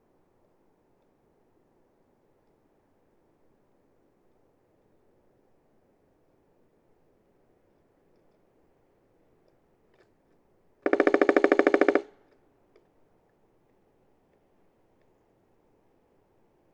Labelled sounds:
Eurasian Three-toed Woodpecker (Picoides tridactylus)
- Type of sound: drumming